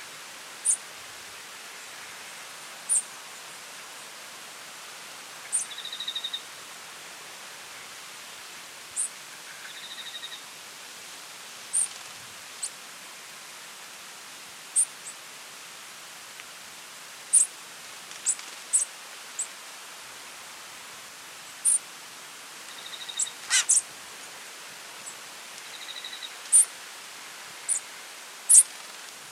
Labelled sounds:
Scarlet-bellied Mountain Tanager (Anisognathus igniventris)